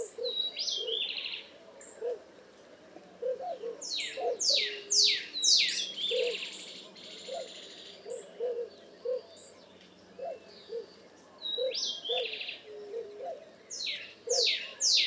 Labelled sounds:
Russet-crowned Motmot (Momotus mexicanus)